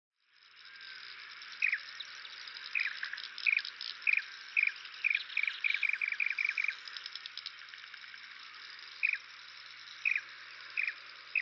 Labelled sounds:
Little Rush Warbler (Bradypterus baboecala)
- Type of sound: song
- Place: Wakkerstroom area, Kwazulu-Natal, South Africa
- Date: 2014-11-05 17:00